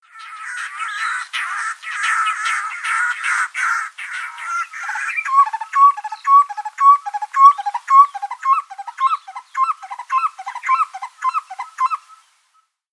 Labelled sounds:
Black-collared Barbet (Lybius torquatus)
- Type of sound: duet
- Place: Tharfield (near Port Alfred), Eastern Cape, South Africa
- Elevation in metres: 20
- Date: 2017-01-23 06:32